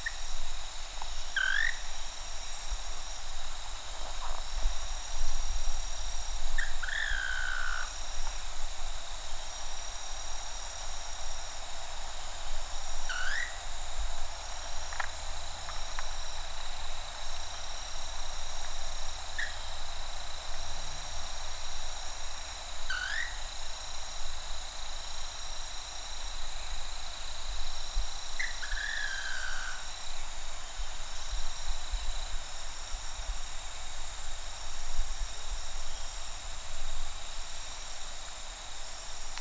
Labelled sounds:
Northern Bentbill (Oncostoma cinereigulare)
- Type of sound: song